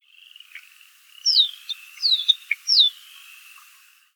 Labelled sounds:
Red-winged Blackbird (Agelaius phoeniceus)
- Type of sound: call
- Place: Morton, Cache County, Utah, United States
- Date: 2011-04-24 16:05